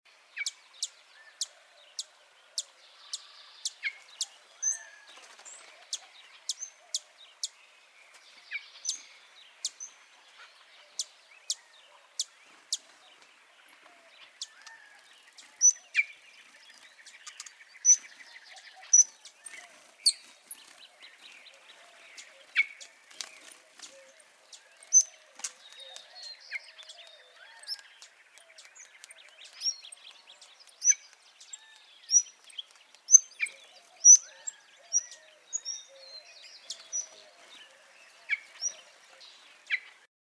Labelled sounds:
Bullock's Oriole (Icterus bullockii)
- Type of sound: call
- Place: Portal, Arizona, United States
- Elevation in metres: 1400
- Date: 2009-05-13 05:17
- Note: eight oriole chert calls interspersed with hummingbird calls